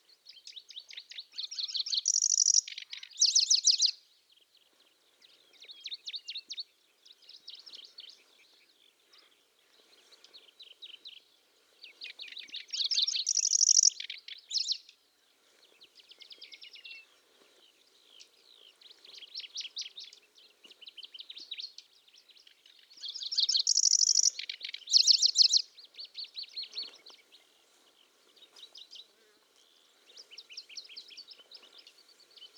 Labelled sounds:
Pallas's Grasshopper Warbler (Helopsaltes certhiola)
- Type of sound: song
- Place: Kabansky District, Buryatiya Republits, Russian Federation
- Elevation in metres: 460
- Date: 2019-06-22 05:00